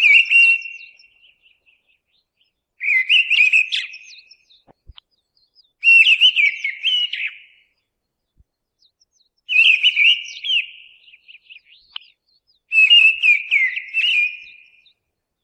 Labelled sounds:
Mistle Thrush (Turdus viscivorus)
- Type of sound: song